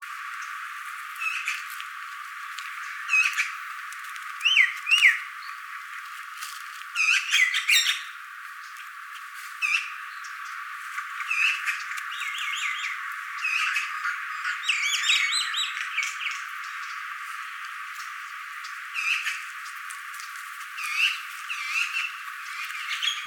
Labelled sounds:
Eurasian Magpie (Pica pica)
- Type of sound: call
- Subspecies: bactriana
- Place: Tashkent, Tashkent Province, Uzbekistan
- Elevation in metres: 440
- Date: 2014-05-12 05:00